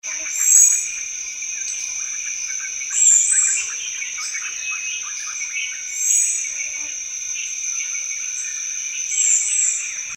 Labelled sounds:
White-browed Forest Flycatcher (Fraseria cinerascens)
- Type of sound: song
- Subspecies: ruthae
- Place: Rengo Camp, Korup National Park, Cameroon
- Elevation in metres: 100
- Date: 2012-03-30
- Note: very high pitched song, filtered for bug noise, response to playback of XC99783, came in quite close and flyng past me into foliage overhanging the creek